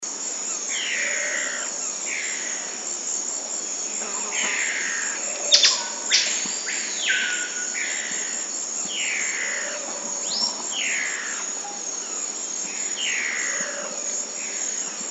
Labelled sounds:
Hairy-crested Antbird (Rhegmatorhina melanosticta)
- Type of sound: call
- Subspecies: melanosticta
- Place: Shiripuno Amazon Lodge, Huaorani reserve, border of Orellana and Pastaza, Ecuador
- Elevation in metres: 220
- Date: 2007-05-09 08:32
- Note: Churrs and some sharp notes from at least two birds at a small army antswarm